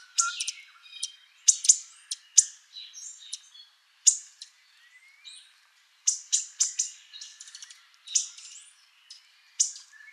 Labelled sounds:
Colima Pygmy Owl (Glaucidium palmarum)
- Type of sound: song